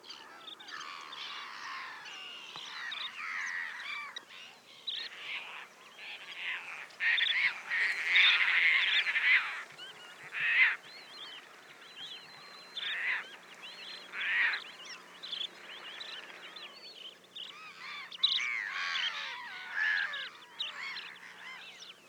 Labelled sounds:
Curlew Sandpiper (Calidris ferruginea)
- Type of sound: flight call
- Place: Durgun, Khovd, Mongolia
- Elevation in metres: 1200
- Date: 2022-09-03 09:00